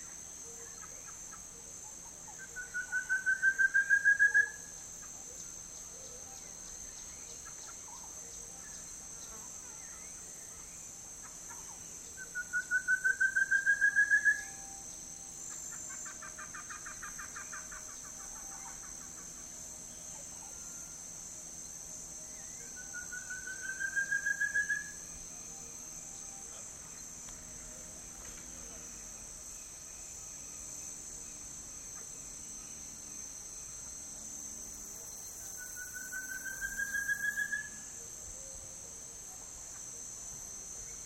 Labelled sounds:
Thicket Antpitta (Hylopezus dives)
- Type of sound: song